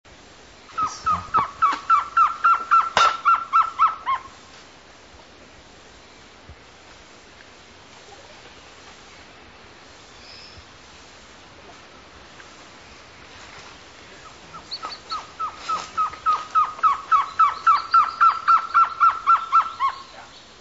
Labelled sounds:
Green-backed Trogon (Trogon viridis)
- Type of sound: song
- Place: Caraca Monastery, Minas Gerais, Brazil
- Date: 1997-09-23